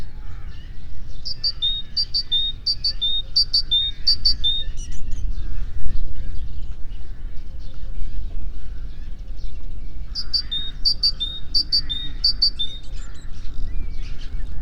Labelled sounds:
Great Tit (Parus major)
- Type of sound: call, song
- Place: Ulaanbaatar, Xan-Uul, Ulaanbaatar, Mongolia
- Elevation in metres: 1200
- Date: 2023-05-21 10:41